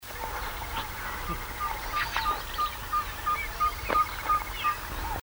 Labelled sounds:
Ferruginous Pygmy Owl (Glaucidium brasilianum)
- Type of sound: song
- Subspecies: medianum
- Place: Colombia Sabana Grande (aprox 20 km al W de la ciudad de Riohacha), Municipio Riohacha, La Guajira, Colombia
- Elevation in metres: 3
- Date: 2000-11-01